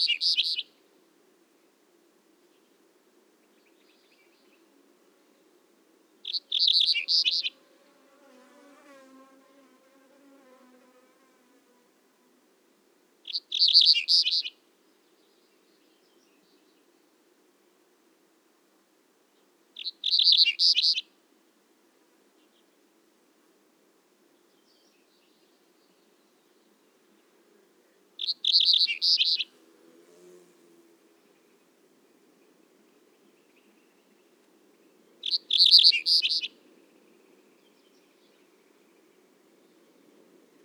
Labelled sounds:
Cinereous Bunting (Emberiza cineracea)
- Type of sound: song